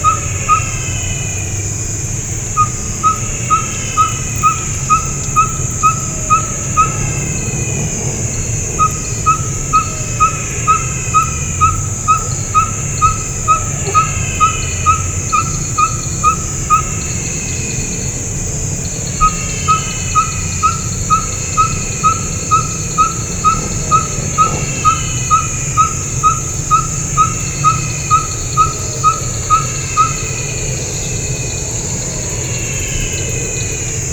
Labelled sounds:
Ferruginous Pygmy Owl (Glaucidium brasilianum)
- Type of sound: song